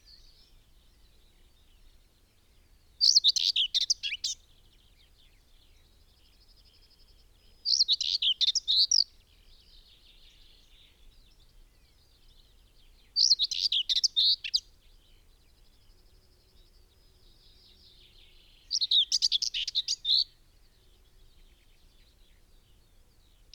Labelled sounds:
Common Whitethroat (Curruca communis)
- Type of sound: song